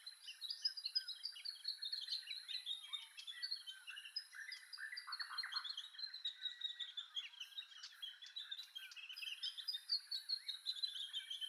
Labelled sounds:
Olive Sunbird (Cyanomitra olivacea)
- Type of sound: song